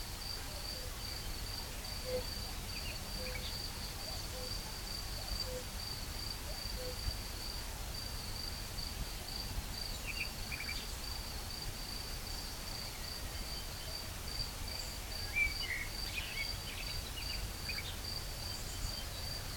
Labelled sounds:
Common Cuckoo (Cuculus canorus)
- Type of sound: song